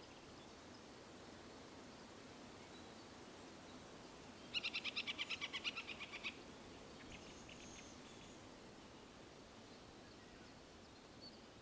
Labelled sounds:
Hen Harrier (Circus cyaneus)